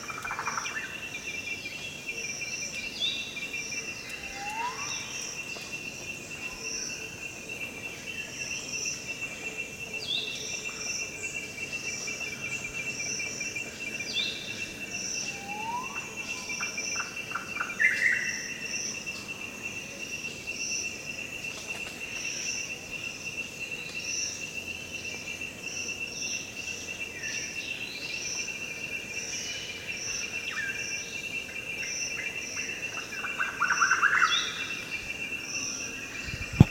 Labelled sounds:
Grey Parrot (Psittacus erithacus)
- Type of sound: call